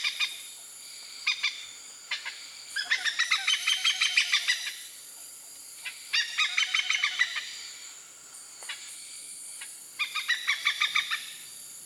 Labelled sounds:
Oriental Pied Hornbill (Anthracoceros albirostris)
- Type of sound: call